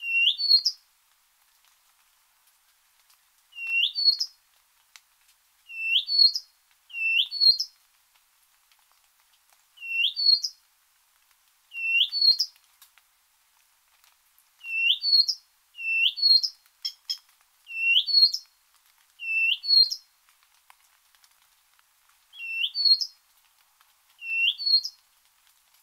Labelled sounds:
Blyth's Reed Warbler (Acrocephalus dumetorum)